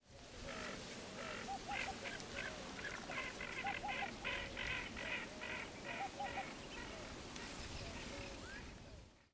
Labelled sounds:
Ferruginous Duck (Aythya nyroca)
- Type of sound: flight call
- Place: Lulu Island, Abu Dhabi, United Arab Emirates
- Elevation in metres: 0
- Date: 2020-09-26 08:30
- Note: Two birds, part of a group of five, had remained after the first three flew. These birds then flew, giving low growling calls after take-off